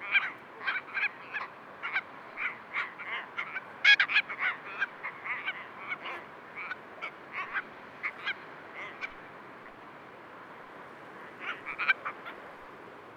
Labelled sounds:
Red-tailed Tropicbird (Phaethon rubricauda)
- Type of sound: call